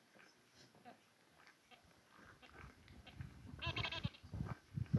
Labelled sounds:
Andean Flamingo (Phoenicoparrus andinus)
- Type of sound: call
- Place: San Pedro de Atacama, El Loa, Antofagasta, Chile
- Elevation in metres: 4200
- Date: 2022-12-31 09:00